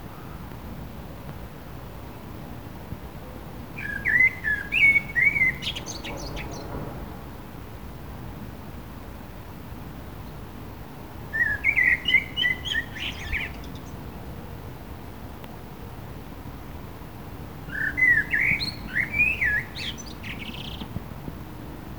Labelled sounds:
Common Blackbird (Turdus merula)
- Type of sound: song
- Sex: male
- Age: adult
- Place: Gemeinde Baumgarten (near Baumgarten), Mattersburg, Burgenland, Austria
- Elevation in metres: 260
- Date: 2020-06-02 06:30
- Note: rural area, adult male sitting at the top of a conifer in front garden, sunshine, few clouds, temp: ~10+°C, wind: 2+ beaufort